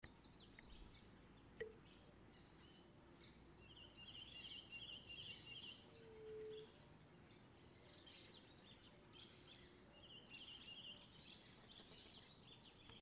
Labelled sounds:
Ashy-headed Greenlet (Hylophilus pectoralis)
- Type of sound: song
- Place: Terezópolis de Goiás, Goiás, Brazil
- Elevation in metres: 800
- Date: 2015-02-24 06:30